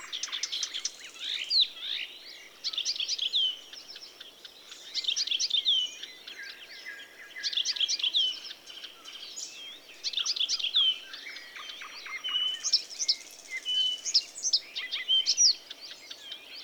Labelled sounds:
Blyth's Reed Warbler (Acrocephalus dumetorum)